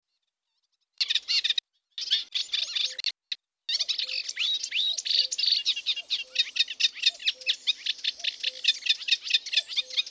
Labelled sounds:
Eurasian Reed Warbler (Acrocephalus scirpaceus)
- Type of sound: song
- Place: Cinqueux, Oise, Picardy, France
- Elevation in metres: 30
- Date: 1993-05-25 08:00